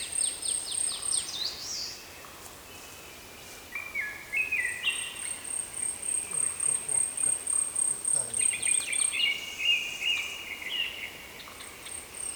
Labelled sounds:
Asian Stubtail (Urosphena squameiceps)
- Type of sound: song